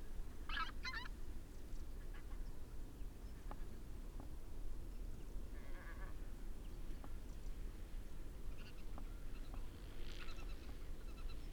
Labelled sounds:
Pink-footed Goose (Anser brachyrhynchus)